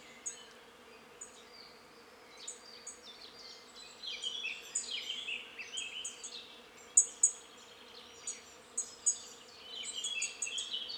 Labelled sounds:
Hawfinch (Coccothraustes coccothraustes)
- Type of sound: begging call